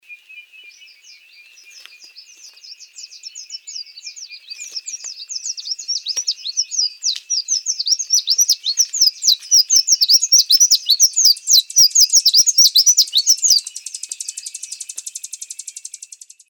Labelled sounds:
Yellow-crowned Whitestart (Myioborus flavivertex)
- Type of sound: song
- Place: San Lorenzo Ridge, Santa Marta Mts, Magdalena, Colombia
- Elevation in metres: 2590
- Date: 2012-04-15 07:39
- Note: Edge of high altitude montane forest